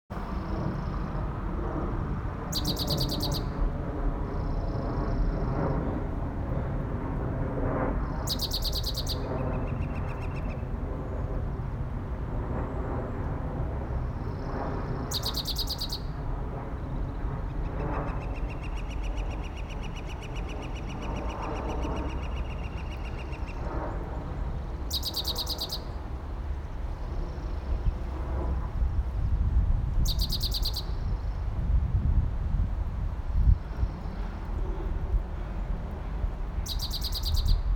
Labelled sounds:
Spotted Towhee (Pipilo maculatus)
- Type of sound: song
- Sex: male
- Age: adult
- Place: Seattle, King County, Washington, United States
- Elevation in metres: 20
- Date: 2020-03-03 08:28
- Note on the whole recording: Recorded with Voice Record Pro on iPhone7, normalized to -3dB and converted to mp3. Beginning and end trimmed to remove noises by the recordist but otherwise no modifications. Male bird (black head) was perched at the top of a large shrub, about 8-10 feet off the ground